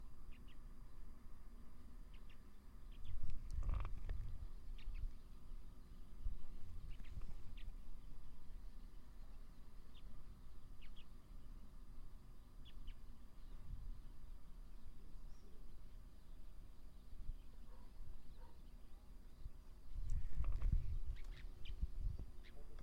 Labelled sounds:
Black Rosy Finch (Leucosticte atrata)
- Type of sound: call
- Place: Paonia, Delta Co., Colorado, United States
- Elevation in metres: 1800
- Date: 2009-02-10 10:25